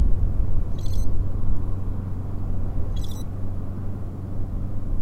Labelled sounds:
Great Grey Shrike (Lanius excubitor)
- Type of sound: call, territorial call
- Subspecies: koenigi
- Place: Urb. La Mareta (Granadilla de Abona), Tenerife, Canary Islands, Spain
- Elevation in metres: 10
- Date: 2020-11-11 17:00